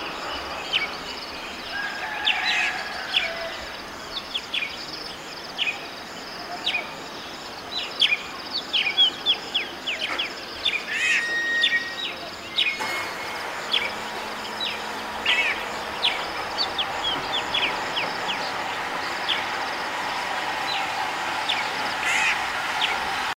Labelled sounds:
Northern Grey-headed Sparrow (Passer griseus)
- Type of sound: call